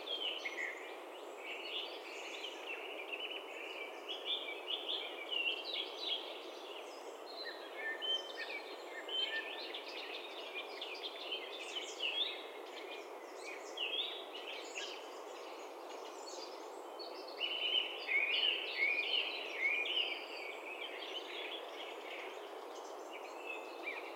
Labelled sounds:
Song Thrush (Turdus philomelos)
- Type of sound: song